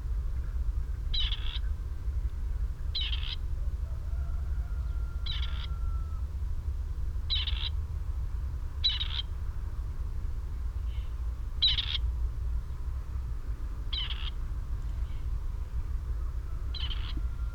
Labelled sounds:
Grey Partridge (Perdix perdix)